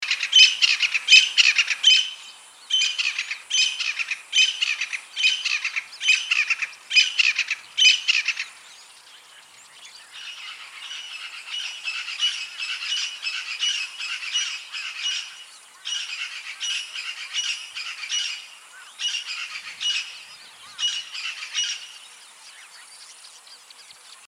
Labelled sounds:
Crested Francolin (Ortygornis sephaena)
- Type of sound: song
- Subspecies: grantii
- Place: Tarangire National Park, Tanzania
- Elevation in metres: 1200
- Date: 2017-10-29 10:10